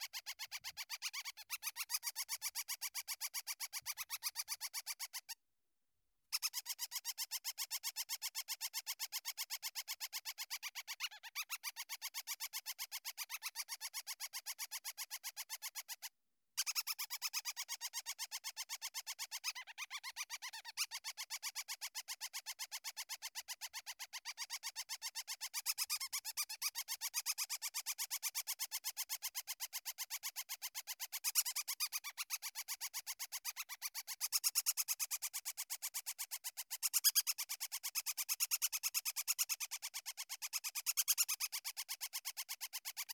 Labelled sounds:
White-backed Woodpecker (Dendrocopos leucotos)
- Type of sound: alarm call
- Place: Neretas pagasts, Nereta Municipality, Latvia
- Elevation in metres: 100
- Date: 2016-08-07 09:14